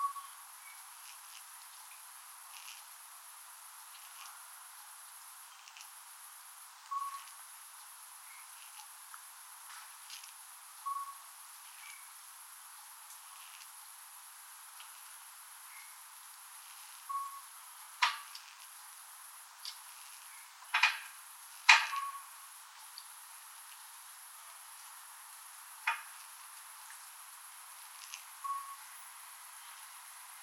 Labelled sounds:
Grey Heron (Ardea cinerea)
- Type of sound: flight call
- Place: tuin Guus, Laplacestraat Amsterdam, Netherlands
- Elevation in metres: -5
- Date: 2019-07-22 00:15